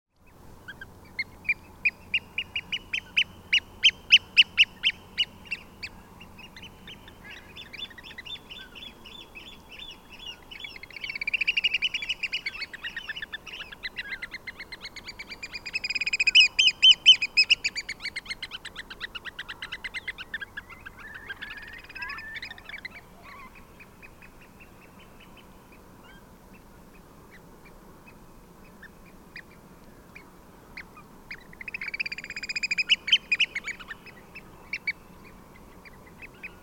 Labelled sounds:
Eurasian Oystercatcher (Haematopus ostralegus)
- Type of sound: call
- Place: Walsoorden, Hulst, Zeeland, Netherlands
- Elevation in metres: 0
- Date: 2020-12-13 09:30